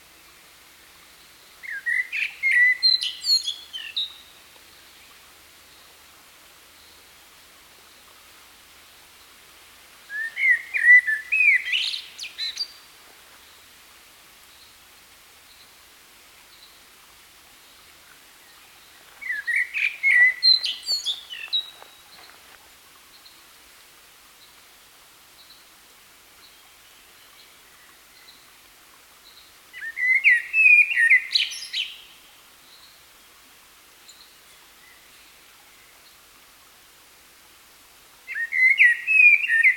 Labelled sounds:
Common Blackbird (Turdus merula)
- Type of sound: song